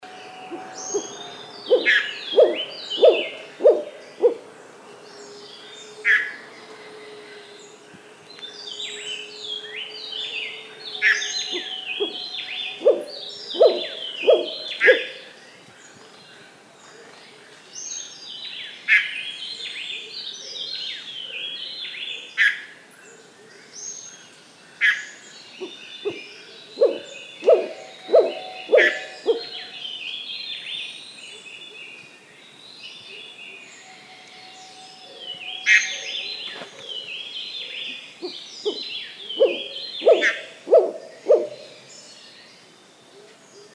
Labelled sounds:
Mottled Owl (Strix virgata)
- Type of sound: song
- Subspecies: centralis
- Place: Reserva de la Biosfera de Los Tuxtlas, Veracruz, Mexico
- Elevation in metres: 1170
- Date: 2009-03-20 06:25